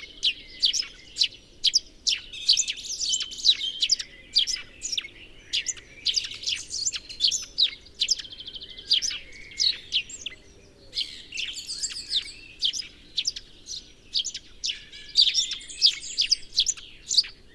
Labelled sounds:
Eurasian Tree Sparrow (Passer montanus)
- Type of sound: call